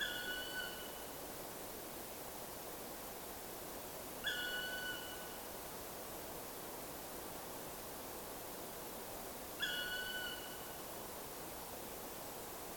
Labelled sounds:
Black Woodpecker (Dryocopus martius)